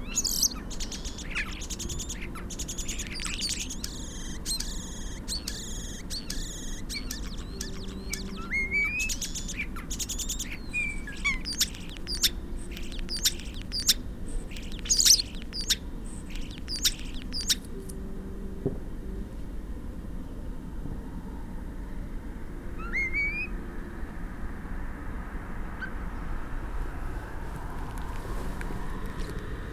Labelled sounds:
Common Starling (Sturnus vulgaris)
- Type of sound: call